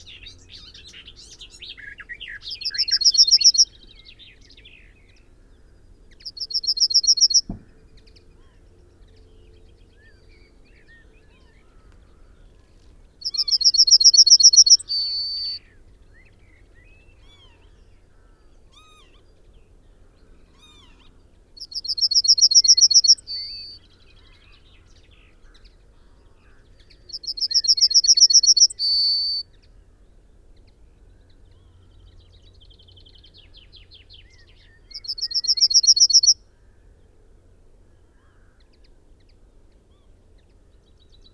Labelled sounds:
Yellowhammer (Emberiza citrinella)
- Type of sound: song
- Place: Ryedale District (near Weaverthorpe), North Yorkshire, England, United Kingdom
- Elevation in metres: 110
- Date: 2013-05-26 07:19